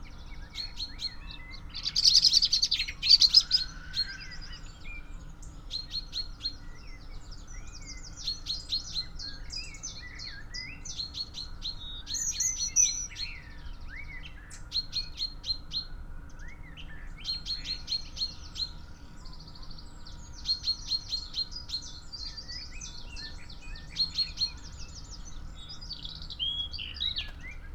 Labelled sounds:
Eurasian Wren (Troglodytes troglodytes)
- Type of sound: song